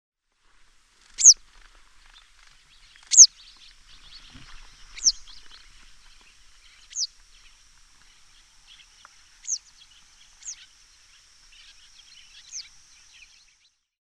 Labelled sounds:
Citrine Wagtail (Motacilla citreola)
- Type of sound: flight call
- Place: Muntasar Oasis, Dhofar Governorate, Oman
- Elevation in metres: 130
- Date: 2023-01-23 08:00